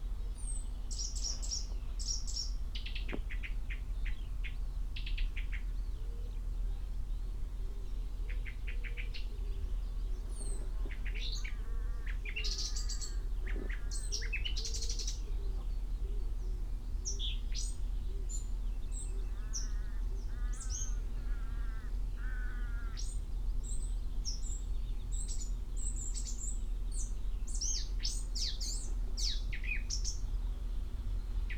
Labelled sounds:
Eurasian Blackcap (Sylvia atricapilla)
- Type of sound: song